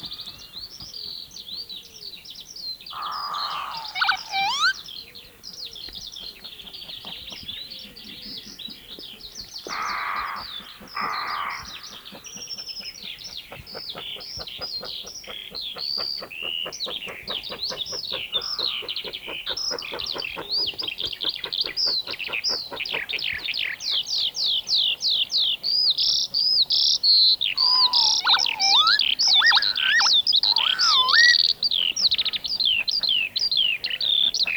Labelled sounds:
Northern Lapwing (Vanellus vanellus)